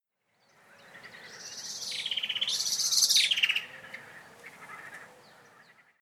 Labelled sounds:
Common Blackbird (Turdus merula)
- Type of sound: alarm call, flight call
- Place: Cordes-sur-Ciel, Tarn, Occitanie, France
- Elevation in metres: 220
- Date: 2020-03-22 13:10